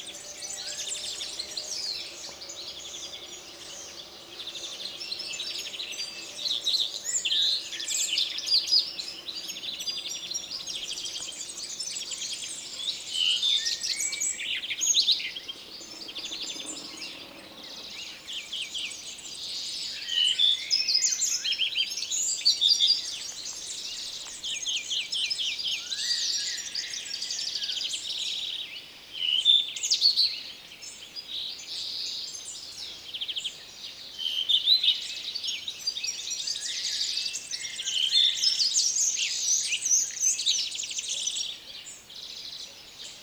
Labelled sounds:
Common Redstart (Phoenicurus phoenicurus)
- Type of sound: song